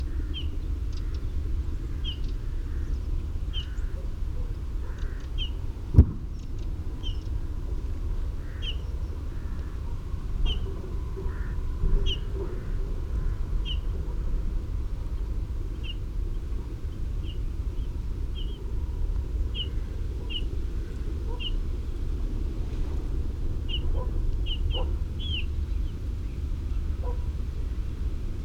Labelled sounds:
Eurasian Bullfinch (Pyrrhula pyrrhula)
- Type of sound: call
- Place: Ryedale District (near Helperthorpe), North Yorkshire, England, United Kingdom
- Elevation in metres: 80
- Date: 2009-01-24